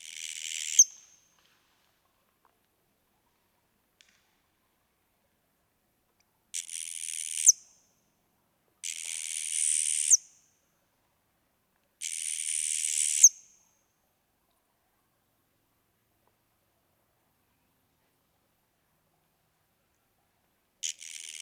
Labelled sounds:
Greater Sooty Owl (Tyto tenebricosa)
- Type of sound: call